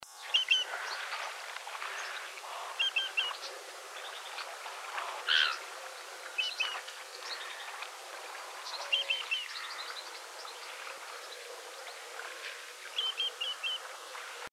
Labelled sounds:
Common Greenshank (Tringa nebularia)
- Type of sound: flight call
- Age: adult
- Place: Kelling Lake, Norfolk, England, United Kingdom
- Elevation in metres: 0
- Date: 2021-08-04 06:46